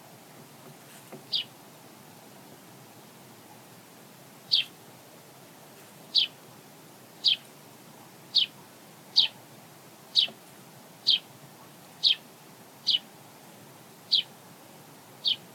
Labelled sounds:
Eurasian Tree Sparrow (Passer montanus)
- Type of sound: call